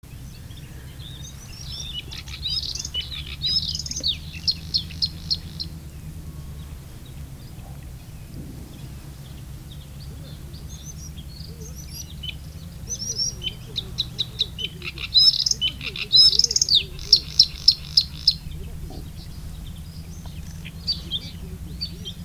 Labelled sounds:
Bluethroat (Luscinia svecica)
- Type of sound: song
- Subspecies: pallidogularis
- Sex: male
- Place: Khromtau District, Aktobe, Kazakhstan
- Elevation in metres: 260
- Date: 2014-04-27 19:30